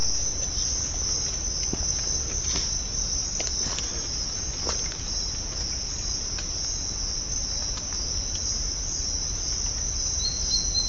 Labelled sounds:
Southern Chestnut-tailed Antbird (Sciaphylax hemimelaena)
- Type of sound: call, song
- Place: Rio Branco, Parque Zoobotânico da Universidade Federal do Acre, Brazil
- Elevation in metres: 170
- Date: 2012-04-23 07:00